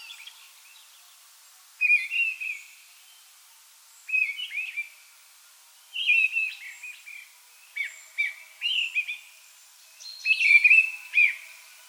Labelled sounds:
Mistle Thrush (Turdus viscivorus)
- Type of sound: song